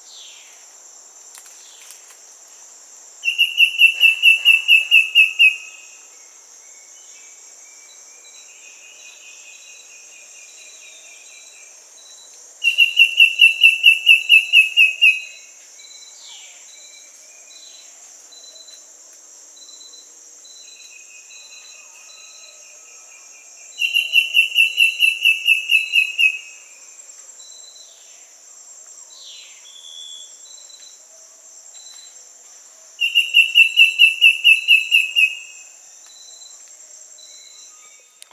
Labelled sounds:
Allpahuayo Antbird (Percnostola arenarum)
- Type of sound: song